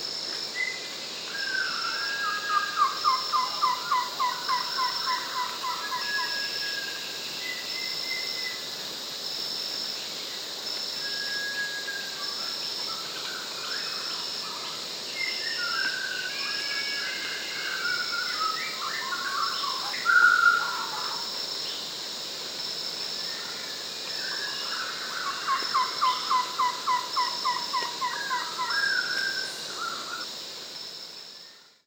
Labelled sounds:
Diard's Trogon (Harpactes diardii)
- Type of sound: song